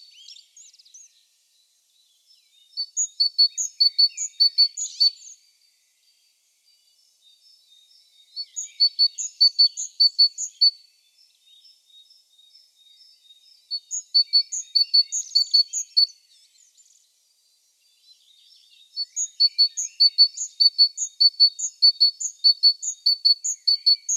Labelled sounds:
Great Tit (Parus major)
- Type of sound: song